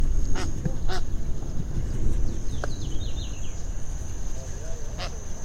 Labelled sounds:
American White Ibis (Eudocimus albus)
- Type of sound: alarm call, flight call
- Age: adult
- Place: Ahome, Sinaloa, Mexico
- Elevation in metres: 0
- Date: 2020-06-23 07:00